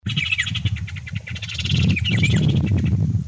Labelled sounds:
White-rumped Tanager (Cypsnagra hirundinacea)
- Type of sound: song
- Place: Serra do Cabral, Buenópolis, Minas Gerais, Brazil
- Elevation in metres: 1200
- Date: 2018-07-16 16:00